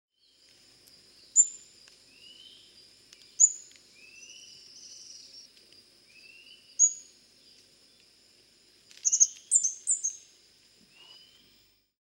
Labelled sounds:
Fire-breasted Flowerpecker (Dicaeum ignipectus)
- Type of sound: call
- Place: Telecom loop. Fraser's Hill (Bukit Fraser), Pahang, Malaysia
- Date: 2014-05-25 08:00